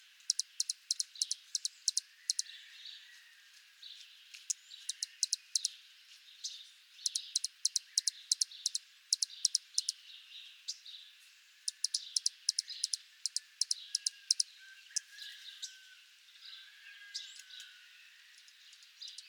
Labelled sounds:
White-eared Hummingbird (Basilinna leucotis)
- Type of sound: song
- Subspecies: leucotis
- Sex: male
- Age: adult
- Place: Magdalena Contreras (near Ciudad de México), Ciudad de México, Mexico
- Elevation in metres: 2600
- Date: 2023-02-07 07:11